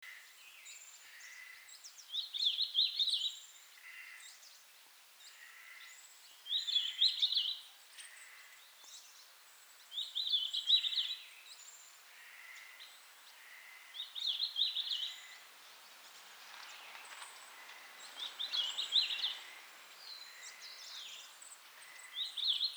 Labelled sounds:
White-browed Bush Robin (Tarsiger indicus)
- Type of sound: song
- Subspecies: formosanus
- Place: Alishan Township, Chiayi County, Taiwan Province, Taiwan
- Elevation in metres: 2000
- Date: 2017-05-19 09:00
- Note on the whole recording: I was attempting to record a Spotted Nutcracker in background. Based on suggestions in Xeno-Canto forum the prominent foreground bird is identified as the Taiwan endemic subspecies of the White-browed Bush Robin. The Bush Robin was about 15 meters away near the top of a small tree. Recorded from the road, which had light traffic